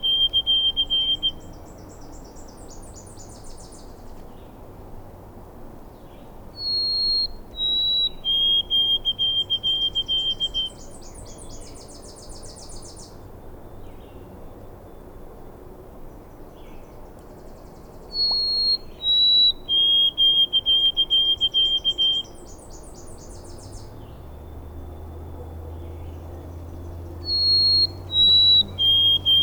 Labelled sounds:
White-throated Sparrow (Zonotrichia albicollis)
- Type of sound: song